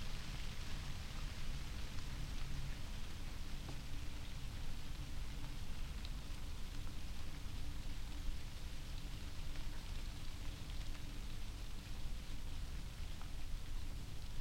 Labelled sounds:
Tawny Owl (Strix aluco)
- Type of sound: call